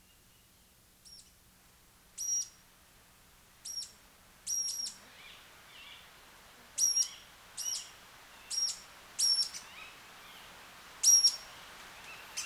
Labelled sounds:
Rufous-breasted Flycatcher (Leptopogon rufipectus)
- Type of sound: song
- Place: Alto Bonito, Cañón del río Barbas, Vereda Cruces, Filandia, Quindío, Colombia
- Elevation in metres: 1850
- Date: 2009-03-13 09:05